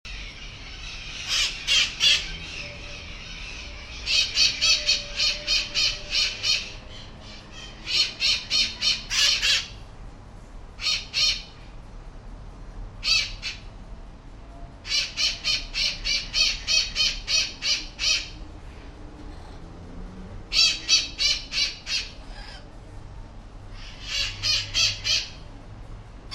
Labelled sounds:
Mitred Parakeet (Psittacara mitratus)
- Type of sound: call, flight call
- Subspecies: mitratus
- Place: Santa Cruz de la Sierra, Provincia de Andrés Ibáñez, Departamento de Santa Cruz, Bolivia
- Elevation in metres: 420
- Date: 2016-09-04 14:00
- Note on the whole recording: Two birds, presumably a pair, from the flock in XC350953 perched at close quarters on the wall of the hotel, calling, then flying off